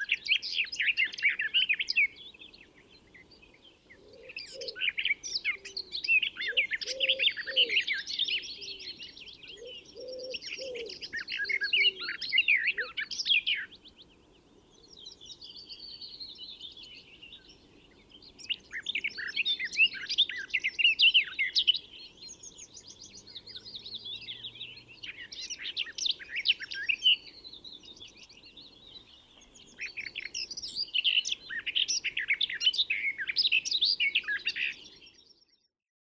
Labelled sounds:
Garden Warbler (Sylvia borin)
- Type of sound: song